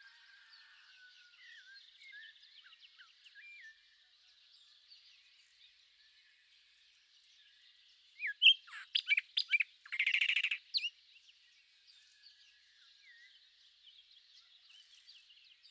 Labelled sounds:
Blue Mockingbird (Melanotis caerulescens)